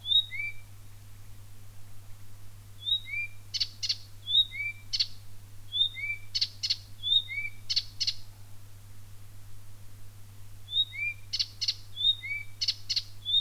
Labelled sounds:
Blyth's Reed Warbler (Acrocephalus dumetorum)
- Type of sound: song